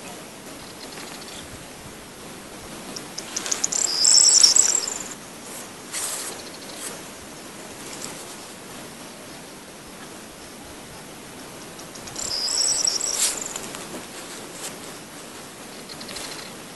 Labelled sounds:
Corn Bunting (Emberiza calandra)